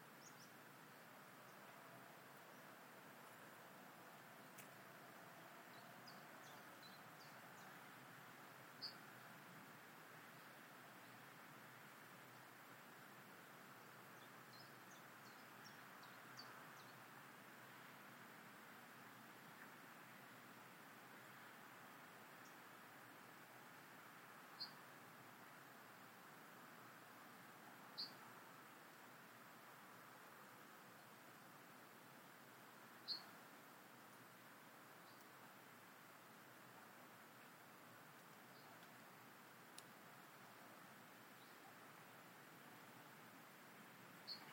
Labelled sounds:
Yellowhammer (Emberiza citrinella)
- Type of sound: alarm call, call, flight call
- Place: Bobingen / Schwettinger -in Bayern, Germany
- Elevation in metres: 516
- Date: 2019-09-29